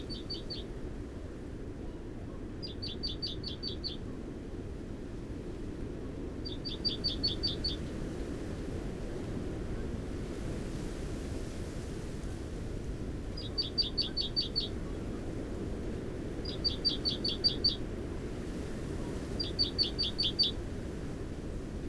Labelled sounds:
Great Tit (Parus major)
- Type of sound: call
- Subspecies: newtoni
- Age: adult
- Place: Caerlaverock WWT, Dumfriesshire, Scotland, United Kingdom
- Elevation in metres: 10
- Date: 2022-01-29 14:37
- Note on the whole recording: Great tit call ... dpa 4060s in parabolic to MIxPre3 ... not edited ... background noise ... windy ... call change 04:42